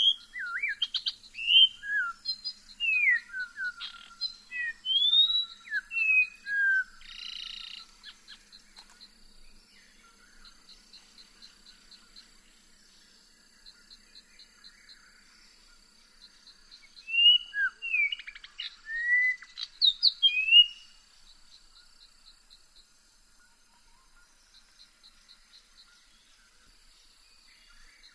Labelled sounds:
Fire-crested Alethe (Alethe castanea)
- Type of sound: song